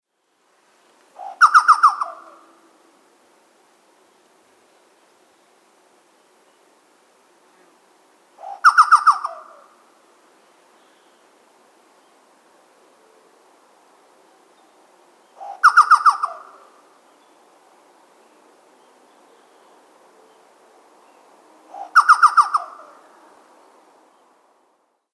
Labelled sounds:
Chucao Tapaculo (Scelorchilus rubecula)
- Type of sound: song
- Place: Hotel Robledal, Termas de Chillan, VIII Region, Chile
- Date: 2004-02-07